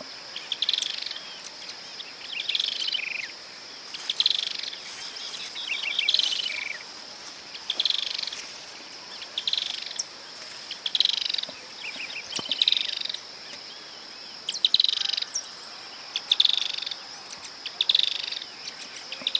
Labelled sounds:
Firewood-gatherer (Anumbius annumbi)
- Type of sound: song